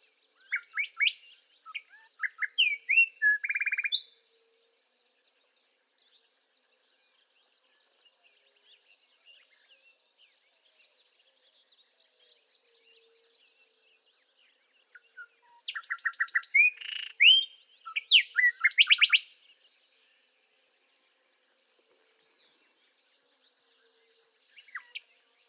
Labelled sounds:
Sinaloa Wren (Thryophilus sinaloa)
- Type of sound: song